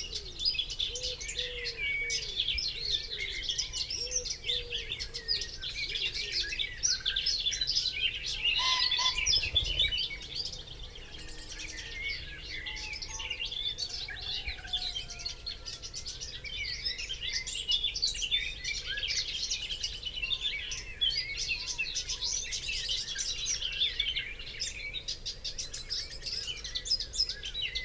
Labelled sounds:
Garden Warbler (Sylvia borin)
- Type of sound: song